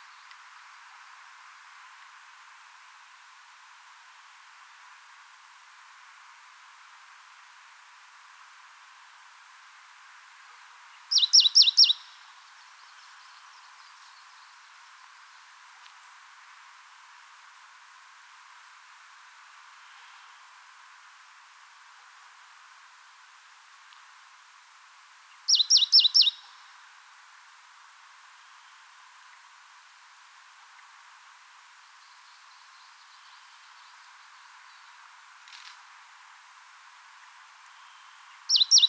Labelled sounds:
Dusky Warbler (Phylloscopus fuscatus)
- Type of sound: song